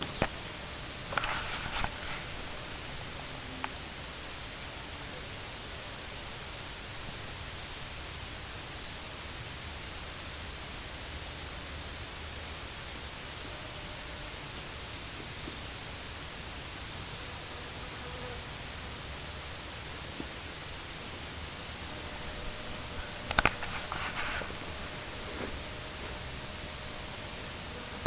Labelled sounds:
Friendly Bush Warbler (Locustella accentor)
- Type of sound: song
- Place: Laban Rata Mt Kinabalu, Malaysia
- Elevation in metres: 3272
- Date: 2019-05-07 07:00